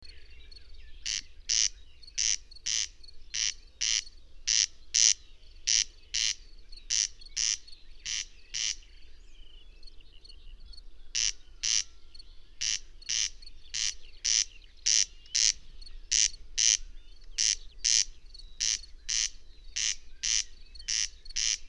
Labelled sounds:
Corn Crake (Crex crex)
- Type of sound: song
- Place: Bielaviežskaja Pušča, Hajnówka County, Podlaskie Voivodeship, Poland
- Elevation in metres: 140
- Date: 2007-06-01 20:30